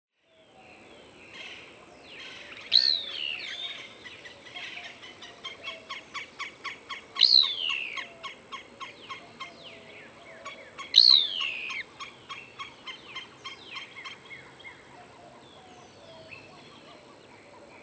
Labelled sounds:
Couch's Kingbird (Tyrannus couchii)
- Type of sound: call
- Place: Bentsen-Rio Grande SP, Texas, United States
- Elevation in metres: 40
- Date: 2015-05-13 07:16
- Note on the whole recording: single bird on top of dead tree